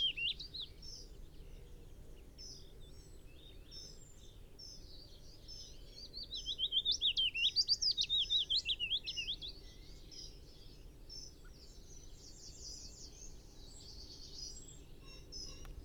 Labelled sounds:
Willow Warbler (Phylloscopus trochilus)
- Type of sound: song